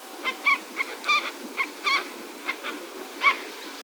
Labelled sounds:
Ruff (Calidris pugnax)
- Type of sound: flight call
- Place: Wermsdorfer Teiche, Sachsen, Germany
- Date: 2014-09-18